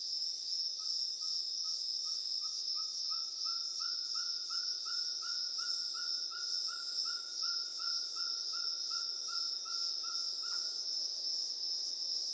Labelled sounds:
Ferruginous Pygmy Owl (Glaucidium brasilianum)
- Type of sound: song
- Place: Lagunillas, Garabito, Provincia de Puntarenas, Costa Rica
- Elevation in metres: 70
- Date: 2024-02-15 21:30